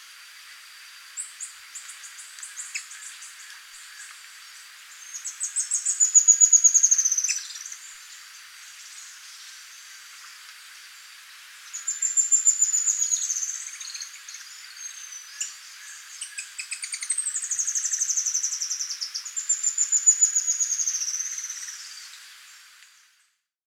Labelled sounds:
Ash-browed Spinetail (Cranioleuca curtata)
- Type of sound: song